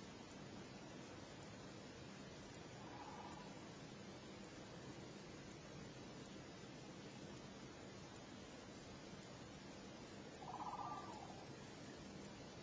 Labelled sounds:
Common Crane (Grus grus)
- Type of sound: nocturnal flight call